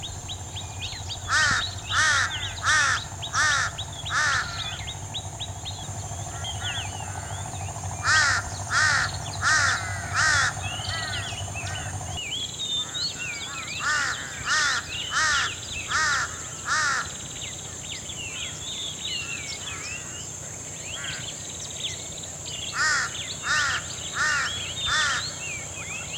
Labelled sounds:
Large-billed Crow (Corvus macrorhynchos)
- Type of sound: call
- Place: Peninsular Malaysia (near Kuala Selangor), Selangor, Malaysia
- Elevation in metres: 10
- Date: 1984-04-22 09:30
- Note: Small party in dead tree at edge of mangroves and open fields